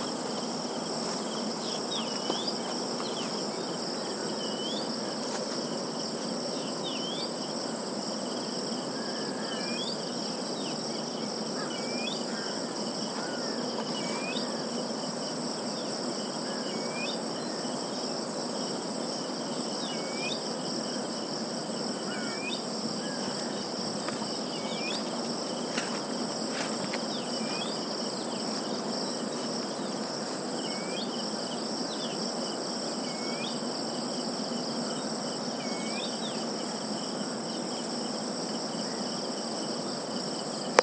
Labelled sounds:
Great Stone-curlew (Esacus recurvirostris)
- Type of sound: call